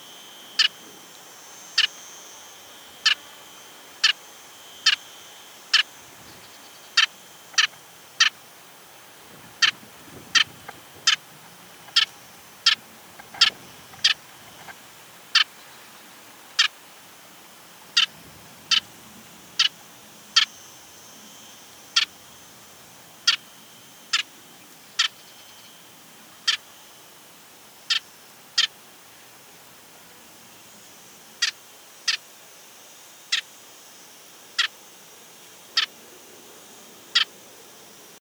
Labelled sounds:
Balearic Warbler (Curruca balearica)
- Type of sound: call